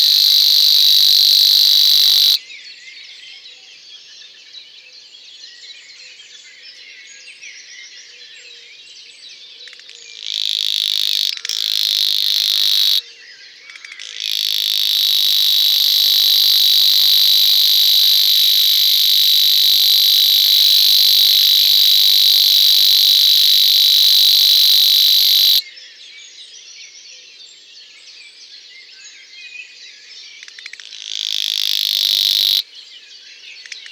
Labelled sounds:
Savi's Warbler (Locustella luscinioides)